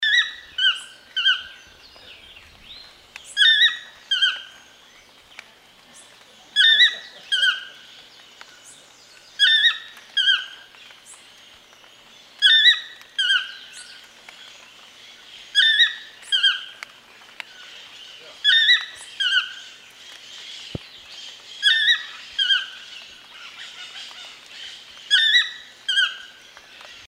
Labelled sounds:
Yellow-throated Toucan (Ramphastos ambiguus)
- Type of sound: song
- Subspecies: swainsonii
- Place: Estación Biológica Las Cruces, San Vito de Coto Brus, Puntarenas, Costa Rica
- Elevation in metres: 1500
- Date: 2012-07-06